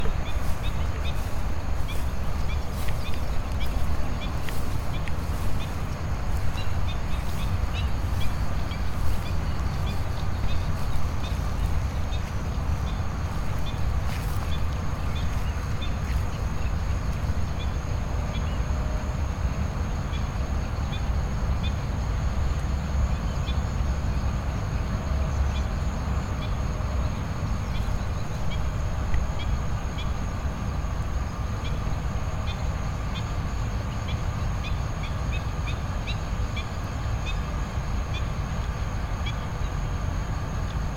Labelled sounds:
Black-winged Stilt (Himantopus himantopus)
- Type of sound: call
- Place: Tarragonès (near Vilaseca), Tarragona, Cataluña, Spain
- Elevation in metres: 20
- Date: 2020-07-20 09:00
- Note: very hot morning 25 degrees C and very little activity compared with May and June; +dB; background noise road nearby